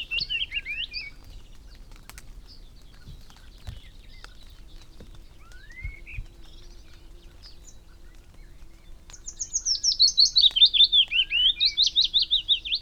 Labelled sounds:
Willow Warbler (Phylloscopus trochilus)
- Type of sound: song